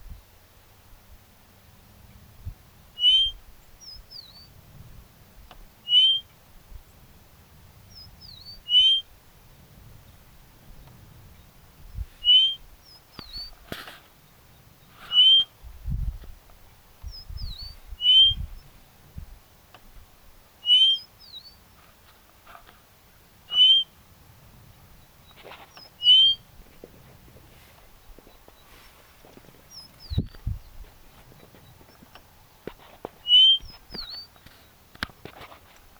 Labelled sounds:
Cape Longclaw (Macronyx capensis)
- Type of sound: call